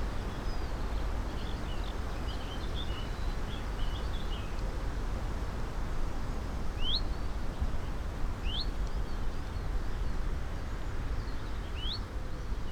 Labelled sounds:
Common Chiffchaff (Phylloscopus collybita)